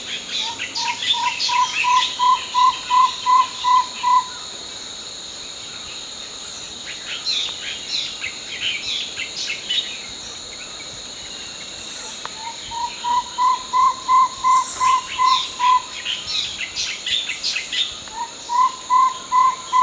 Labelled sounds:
Chestnut-backed Owlet (Glaucidium castanotum)
- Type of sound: song
- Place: Kitulgala, Sri Lanka
- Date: 2022-02-24 10:41